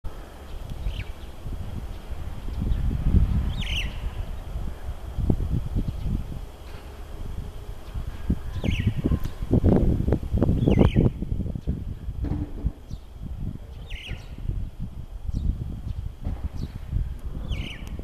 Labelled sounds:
Crested Myna (Acridotheres cristatellus)
- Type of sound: call
- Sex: male
- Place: Beijing, Beijing Shi, China
- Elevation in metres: 40
- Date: 2015-03-17 16:00
- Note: Calling from treetop (12m) in suburban area